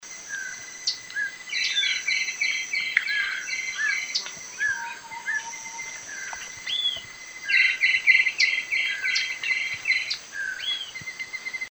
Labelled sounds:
Black Bushbird (Neoctantes niger)
- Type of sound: call
- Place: Mitú Cachiveira, Mitú, Colombia
- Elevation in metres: 190
- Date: 2014-02-20